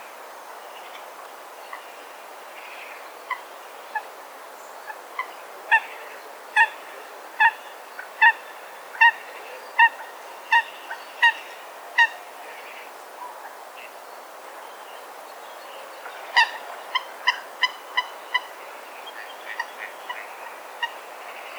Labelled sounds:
Eurasian Coot (Fulica atra)
- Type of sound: call
- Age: adult
- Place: Arrondissement de Bernay (near Pont-Audemer), Eure, Normandy, point B, France
- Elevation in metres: 10
- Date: 2024-02-02 17:30
- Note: Filter HighPass 500 Hz, noise reduction and normalized at -3dB